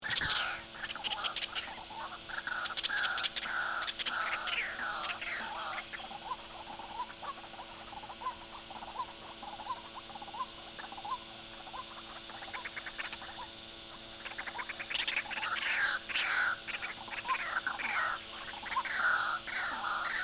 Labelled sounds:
White-breasted Waterhen (Amaurornis phoenicurus)
- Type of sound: song
- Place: Mindanao; Zamboanga, Cabo Negro, Philippines
- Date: 2009-12-09